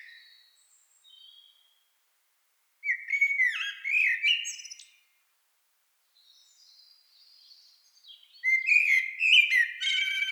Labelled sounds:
Common Blackbird (Turdus merula)
- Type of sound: dawn song